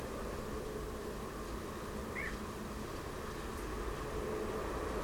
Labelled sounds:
Little Bittern (Ixobrychus minutus)
- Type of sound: nocturnal flight call
- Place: Neu Wulmstorf (Harburg, Niedersachsen), Germany
- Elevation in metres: 10
- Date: 2021-07-28 03:30